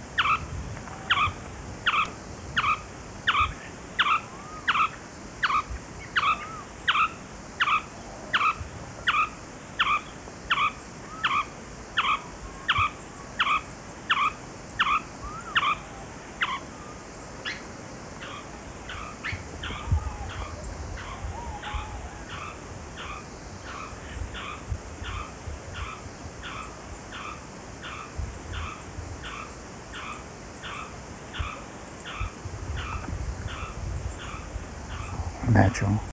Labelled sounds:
Puna Tapaculo (Scytalopus simonsi)